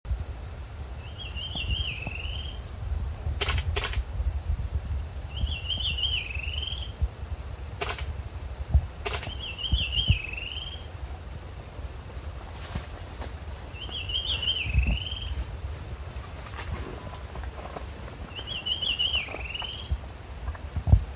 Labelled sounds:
Ashy-headed Greenlet (Hylophilus pectoralis)
- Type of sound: song
- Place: Caranumba, Guyana
- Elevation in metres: 50
- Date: 2006-11-25